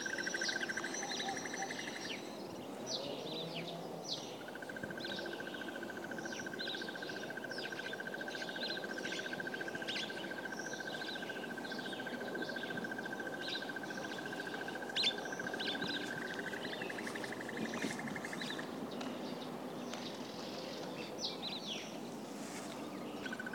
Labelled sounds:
Crested Barbet (Trachyphonus vaillantii)
- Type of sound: call